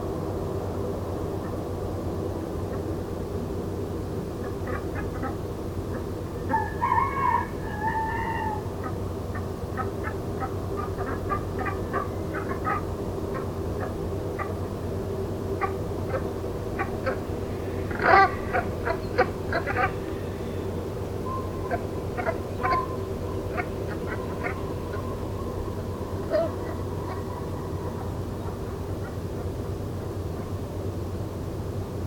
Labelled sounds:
Brant Goose (Branta bernicla)
- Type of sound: flight call, nocturnal flight call
- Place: Arrondissement de Caen (near Feuguerolles-Bully), Calvados, Normandie, France
- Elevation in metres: 60
- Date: 2022-03-14 04:30